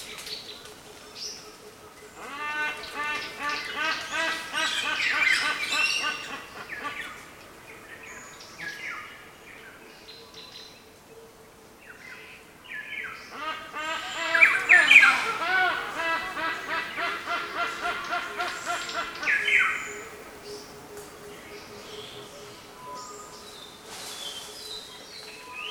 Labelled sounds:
Ethiopian Oriole (Oriolus monacha)
- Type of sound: song